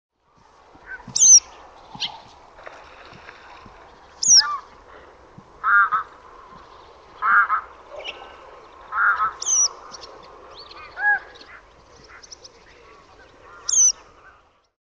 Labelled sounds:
Red-throated Pipit (Anthus cervinus)
- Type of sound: flight call
- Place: Häljaröd, Skåne County, Sweden
- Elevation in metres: 0
- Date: 2013-09-04 10:00